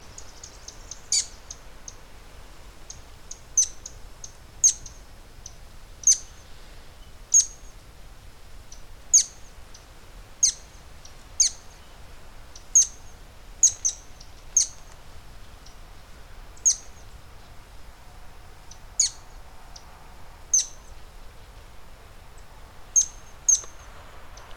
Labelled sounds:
Striolated Tit-Spinetail (Leptasthenura striolata)
- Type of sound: call
- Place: Aparados da Serra, Rio Grande do Sul, Brazil
- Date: 2005-08-05 16:30
- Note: ID certainty 100%. (Archiv. tape 381 side A track 10 seq. B)